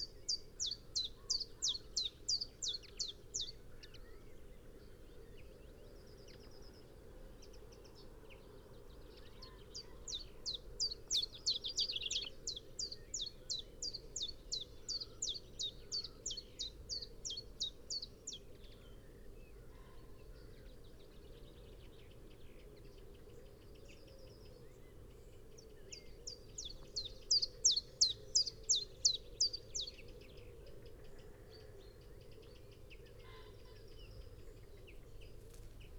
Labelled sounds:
Common Chiffchaff (Phylloscopus collybita)
- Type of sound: song